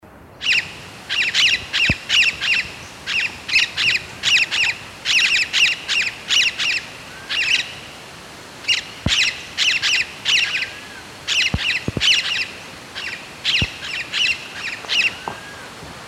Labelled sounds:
Scaly-headed Parrot (Pionus maximiliani)
- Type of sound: flight call
- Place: Jujuy: 10 road km WNW pass of PN Calilegua, Argentina
- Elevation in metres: 1500
- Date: 2000-01-26 10:00
- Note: Tape ref. (B 615-619)